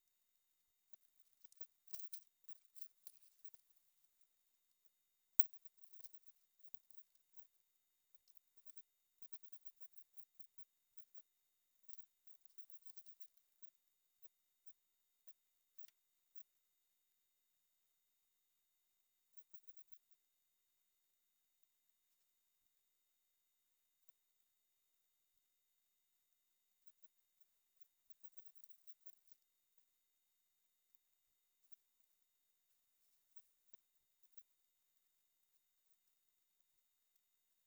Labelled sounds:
Ligurian Alpine Bush-cricket (Anonconotus ligustinus)
- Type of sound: calling song
- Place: Arrondissement de Nice (near Tende), Alpes-Maritimes, Provence-Alpes-Côte d'Azur, France
- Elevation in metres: 2200
- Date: 2022-08-23 10:00